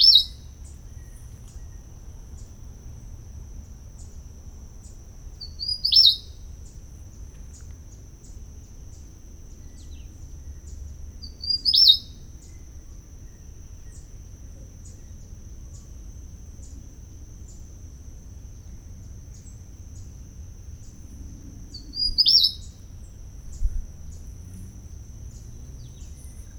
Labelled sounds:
Isthmian Wren (Cantorchilus elutus)
- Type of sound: song